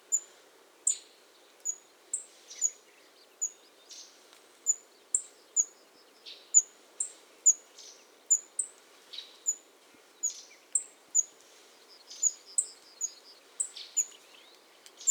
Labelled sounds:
Black-faced Bunting (Emberiza spodocephala)
- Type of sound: alarm call, call, flight call
- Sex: female, male
- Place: Kabansky District, Buryatiya Republits, Russian Federation
- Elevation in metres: 460
- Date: 2019-06-23 05:00